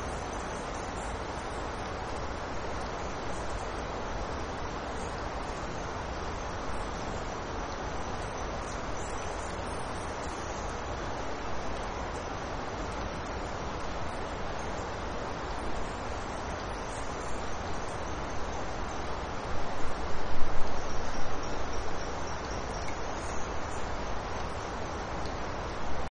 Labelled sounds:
Ochre-breasted Tanager (Chlorothraupis stolzmanni)